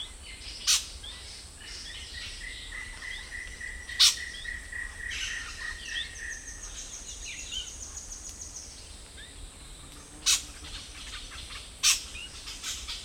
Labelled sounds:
Ochraceous Bulbul (Alophoixus ochraceus)
- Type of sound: call
- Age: adult
- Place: Kaeng Krachan National Park, Phetchaburi, Thailand
- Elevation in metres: 440
- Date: 2023-07-01 16:06